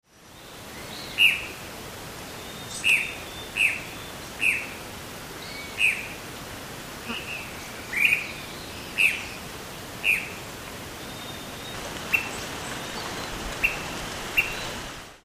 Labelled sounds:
Brown-crested Flycatcher (Myiarchus tyrannulus)
- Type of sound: call
- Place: Lamanai Outpost Lodge, Belize
- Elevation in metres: 20
- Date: 2011-04-02